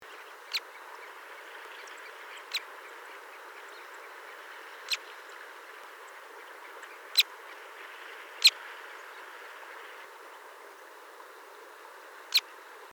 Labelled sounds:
White-bellied Cinclodes (Cinclodes palliatus)
- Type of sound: call
- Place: Milloc Bog, Junin, Peru
- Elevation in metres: 4750
- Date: 2009-11-28 07:30
- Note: quiet calls given by one of a pair of foraging birds at close range. These calls were given immediately before the songs in XC 41141